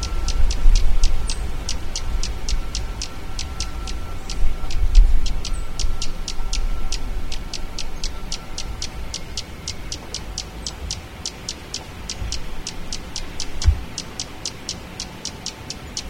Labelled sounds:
Steely-vented Hummingbird (Saucerottia saucerottei)
- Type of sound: song